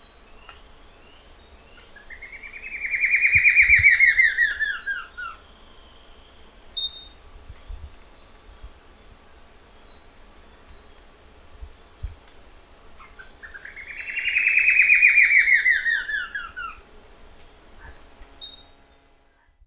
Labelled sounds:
Amazonian Barred Woodcreeper (Dendrocolaptes certhia)